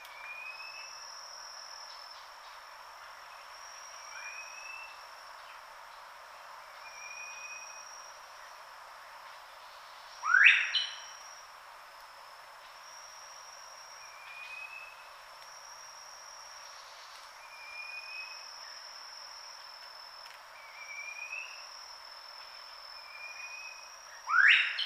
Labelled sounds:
Whistling Fruit Dove (Ptilinopus layardi)
- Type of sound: song